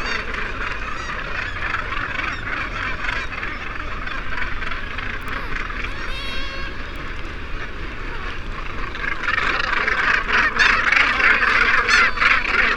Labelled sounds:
Northern Gannet (Morus bassanus)